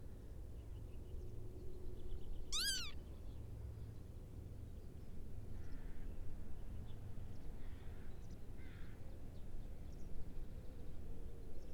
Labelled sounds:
Northern Lapwing (Vanellus vanellus)
- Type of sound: call, flight call
- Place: Ryedale District (near West Heslerton), North Yorkshire, England, United Kingdom
- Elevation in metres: 160
- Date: 2016-07-13 06:20